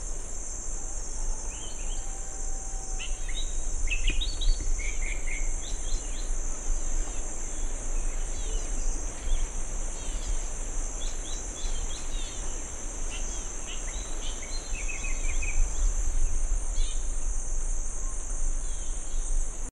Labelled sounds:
Carolinian Reed Warbler (Acrocephalus syrinx)
- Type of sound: song